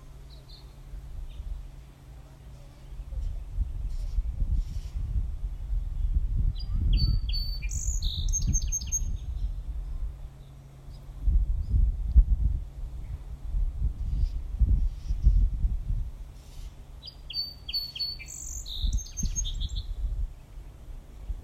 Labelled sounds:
Song Sparrow (Melospiza melodia)
- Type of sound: song